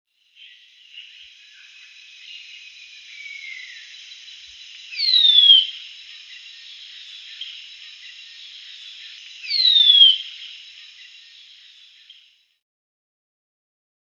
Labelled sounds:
Wire-tailed Manakin (Pipra filicauda)
- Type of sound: song
- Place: Madre Selva, Loreto, Peru
- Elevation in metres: 100